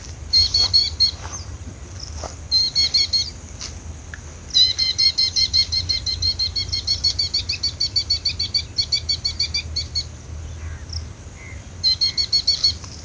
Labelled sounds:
Ashy Prinia (Prinia socialis)
- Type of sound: call
- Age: adult
- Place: Paschim Bardhaman (near Kotalpukur), Burdwan Division, West Bengal, India
- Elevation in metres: 80
- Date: 2022-10-16 12:00